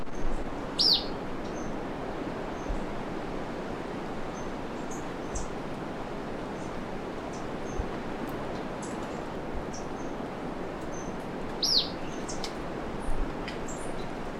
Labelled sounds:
Tepui Elaenia (Elaenia olivina)
- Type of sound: call
- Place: Serra da Mocidade, Brazil
- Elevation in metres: 1300
- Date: 2016-02-02 07:00